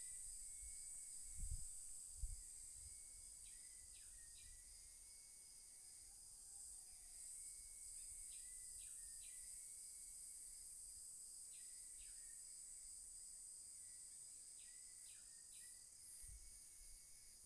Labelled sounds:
Sooty-headed Wren (Pheugopedius spadix)
- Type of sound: song
- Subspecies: spadix
- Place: Finca Montañita, Santa Rosa de Osos, Antioquia, Colombia
- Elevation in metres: 1100
- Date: 2022-07-14 13:00